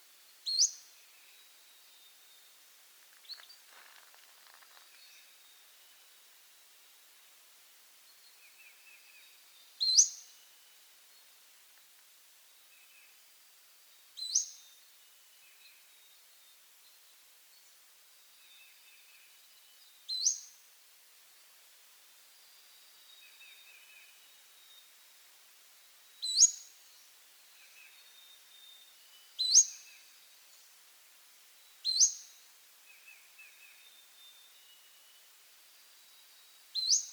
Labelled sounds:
Pacific-slope Flycatcher (Empidonax difficilis)
- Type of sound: male position note